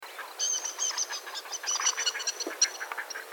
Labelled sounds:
Gambel's Quail (Callipepla gambelii)
- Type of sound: flight call
- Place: United States McElmo Creek, Montezuma Co., Colorado, United States
- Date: 2007-05-28 13:00